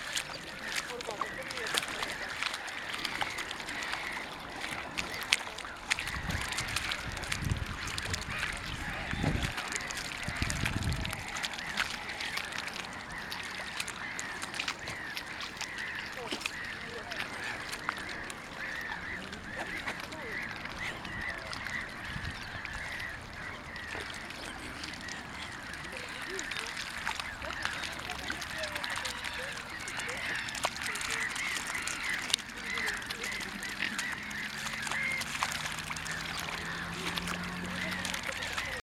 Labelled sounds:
Mute Swan (Cygnus olor)
- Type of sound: call